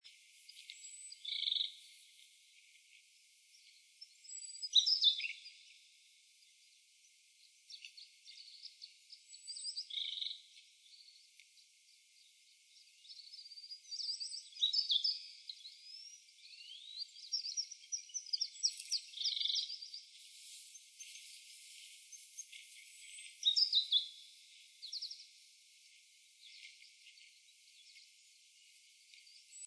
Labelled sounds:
European Robin (Erithacus rubecula)
- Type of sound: song
- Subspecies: marionae
- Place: Comarca Centro (near Tejeda), Las Palmas, Canarias, Spain
- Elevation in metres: 1200
- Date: 2017-02-19 14:30
- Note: Heavy noise reduction